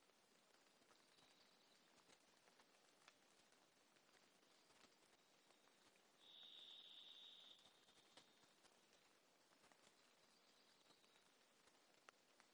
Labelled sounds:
Varied Thrush (Ixoreus naevius)
- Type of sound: song